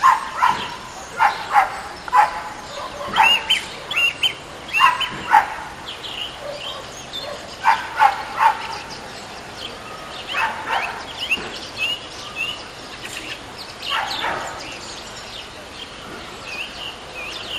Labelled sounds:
Song Thrush (Turdus philomelos)
- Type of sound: song